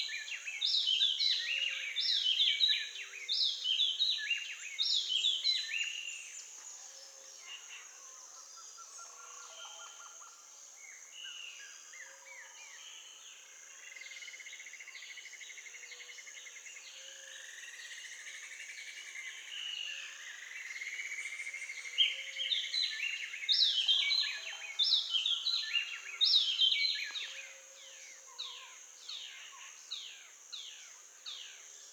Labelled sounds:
Fawn-breasted Wren (Cantorchilus guarayanus)